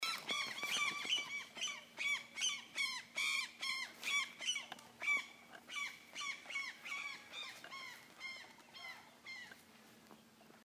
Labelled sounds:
Brown Jay (Psilorhinus morio)
- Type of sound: call
- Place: Higueras, Nuevo León, Mexico
- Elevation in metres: 460
- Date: 2018-02-04 08:30